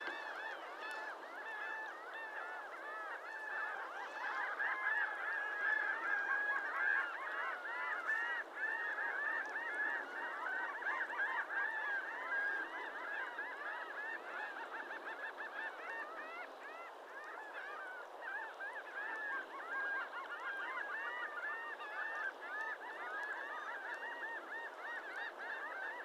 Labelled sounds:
Laughing Gull (Leucophaeus atricilla)
- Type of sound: call
- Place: Unión Hidalgo, Juchitán de Zaragoza, Oaxaca, Mexico
- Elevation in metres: 10
- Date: 2021-02-18 07:00